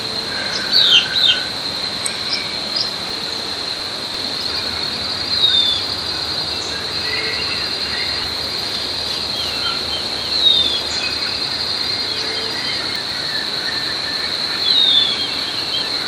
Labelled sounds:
Euler's Flycatcher (Lathrotriccus euleri)
- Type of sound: call
- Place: Parque Estadual Altamiro de Moura Pacheco, Goianápolis, Goiás, Brazil
- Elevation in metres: 800
- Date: 2021-06-15 8:05